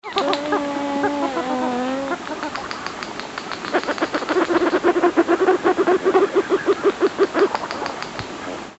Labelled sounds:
Black-headed Duck (Heteronetta atricapilla)
- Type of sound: call
- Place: La Verdosa, 25 de Mayo, Buenos Aires, Argentina
- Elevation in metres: 25
- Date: 2001-10-20